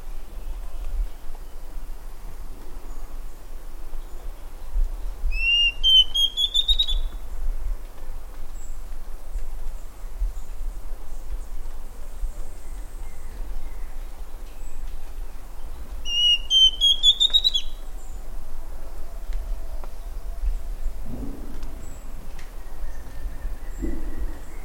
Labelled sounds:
Northern Chestnut-tailed Antbird (Sciaphylax castanea)
- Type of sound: song